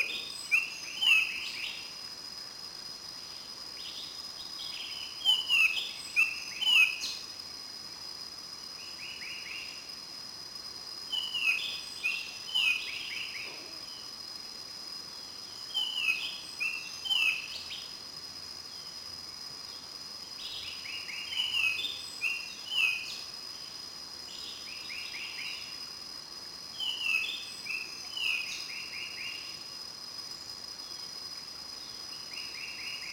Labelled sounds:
Orange Ground Thrush (Geokichla gurneyi)
- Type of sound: song